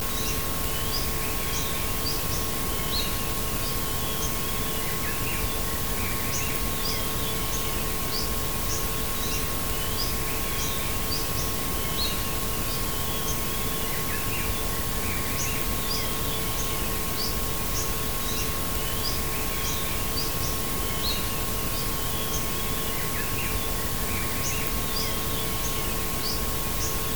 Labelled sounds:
White-tailed Crested Flycatcher (Elminia albonotata)
- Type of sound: call
- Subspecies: subcaerulea
- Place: Kimhandu Hill, Sinzine camp, Uluguru South F.R, Morogoro Region, Tanzania
- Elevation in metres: 1930
- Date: 1993-11-11 05:51
- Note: Call, type1 but variant. I'm calling it variant as the Udzungwa birds are calling a bit different. Repeated twice